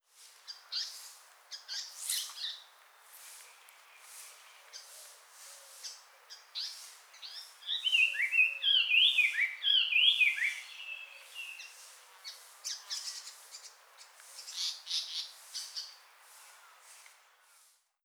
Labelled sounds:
Indian Paradise Flycatcher (Terpsiphone paradisi)
- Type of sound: call, song
- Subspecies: leucogaster
- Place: Botanical garden (near Dushanbe), Districts of Republican Subordination, Tajikistan
- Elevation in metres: 900
- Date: 2022-06-13 09:30